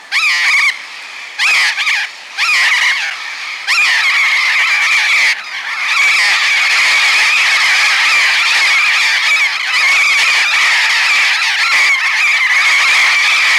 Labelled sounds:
Burrowing Parrot (Cyanoliseus patagonus)